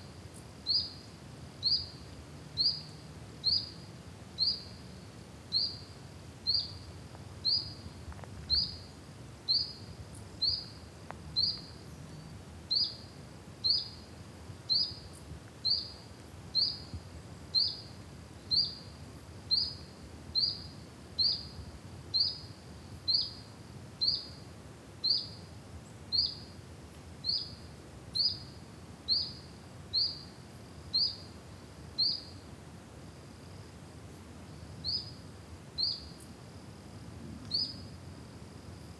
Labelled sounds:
Common Chiffchaff (Phylloscopus collybita)